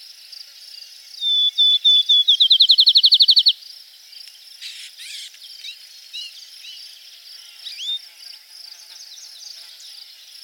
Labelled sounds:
Field Sparrow (Spizella pusilla)
- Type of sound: song